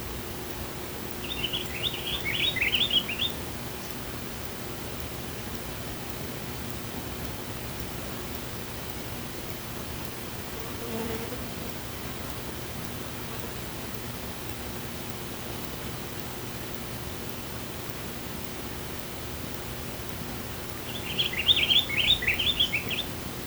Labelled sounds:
Diademed Tanager (Stephanophorus diadematus)
- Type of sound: song
- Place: Pico da Caledônia, Nova Friburgo, RJ, Brazil
- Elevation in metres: 1800
- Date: 2021-08-26 11:00